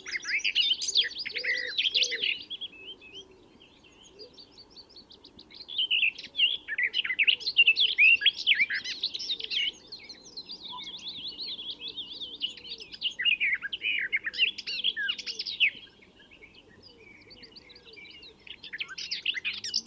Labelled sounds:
Garden Warbler (Sylvia borin)
- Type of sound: song